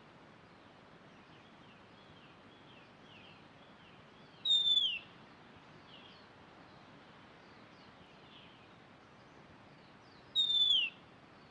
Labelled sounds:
White-throated Wren-Babbler (Napothera pasquieri)